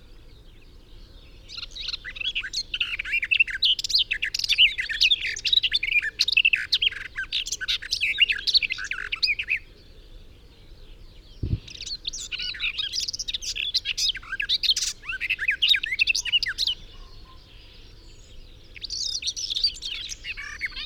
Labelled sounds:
Garden Warbler (Sylvia borin)
- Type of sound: song